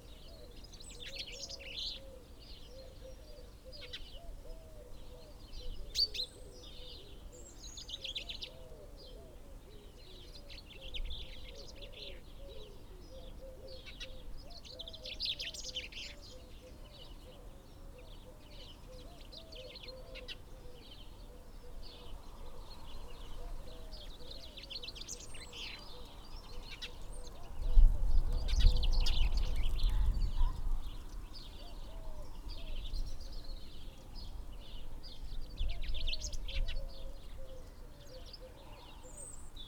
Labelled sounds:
Common Chaffinch (Fringilla coelebs)